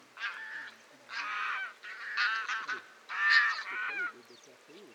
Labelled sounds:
Greylag Goose (Anser anser)
- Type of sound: flight call
- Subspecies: rubrirostris
- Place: Durgun, Khovd, Mongolia
- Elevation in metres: 1200
- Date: 2022-09-03 09:00